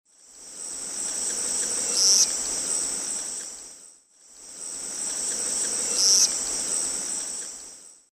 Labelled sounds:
Neotropical Palm Swift (Tachornis squamata)
- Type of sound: flight call
- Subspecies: semota
- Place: Sucumbíos: 'Sacha Lodge', n bank Río Napo, Ecuador
- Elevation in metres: 220